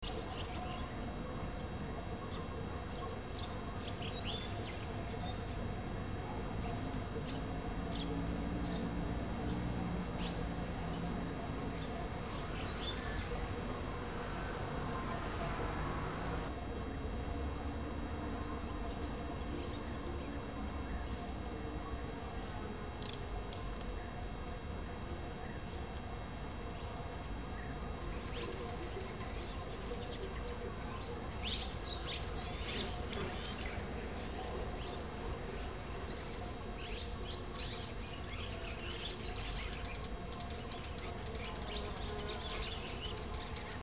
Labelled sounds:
Short-toed Treecreeper (Certhia brachydactyla)
- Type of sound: call, song
- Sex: male
- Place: Monfragüe (near Torrejón el Rubio), Cáceres, Extremadura, Spain
- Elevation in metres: 460
- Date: 1995-07-01